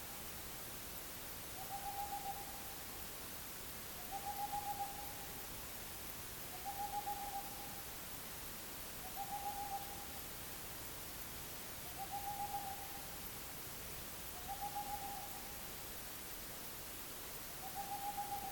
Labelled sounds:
Boreal Owl (Aegolius funereus)
- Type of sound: song